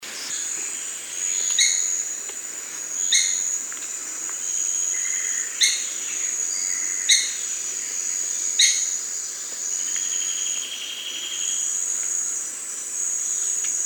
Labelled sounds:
White-bellied Tody-Tyrant (Hemitriccus griseipectus)
- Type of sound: call
- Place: Estação Ecológica de Murici, Alagoas, Brazil
- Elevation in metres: 110
- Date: 2004-03-20 15:21